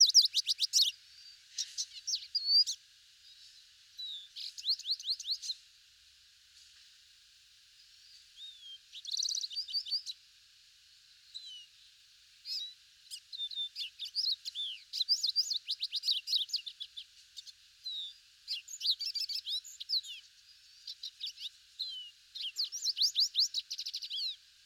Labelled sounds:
Lesser Goldfinch (Spinus psaltria)
- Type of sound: imitation, song
- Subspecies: psaltria
- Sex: male
- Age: adult
- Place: Iztapalapa (near Ciudad de México), Ciudad de México, Mexico
- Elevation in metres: 2200
- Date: 2020-09-07 09:00